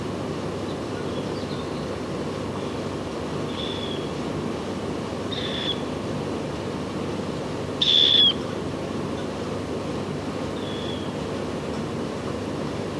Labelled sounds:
Dunlin (Calidris alpina)
- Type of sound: call, flight call, nocturnal flight call
- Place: Great Britain (near Scopwick), Lincolnshire, England, United Kingdom
- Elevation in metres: 20
- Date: 2020-09-17 05:35
- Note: Recorder runs all night in rural Lincolnshire. No modification to recording, but 300Hz low-cut filter set on recorder. Beware - very loud!